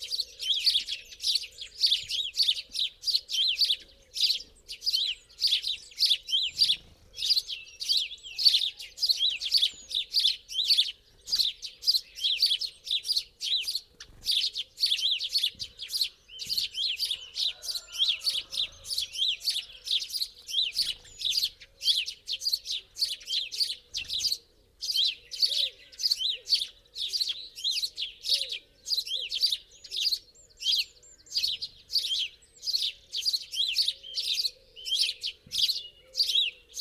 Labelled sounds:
House Sparrow (Passer domesticus)
- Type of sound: call